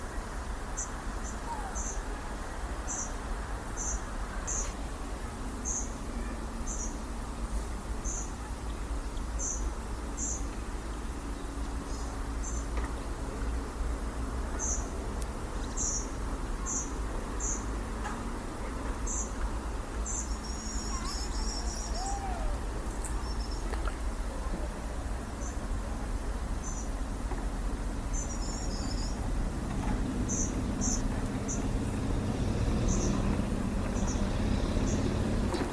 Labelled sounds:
Spotted Flycatcher (Muscicapa striata)
- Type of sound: call, song
- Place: Estuário do Âncora, Caminha, Viana do Castelo, Portugal
- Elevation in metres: 0
- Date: 2021-08-20 11:20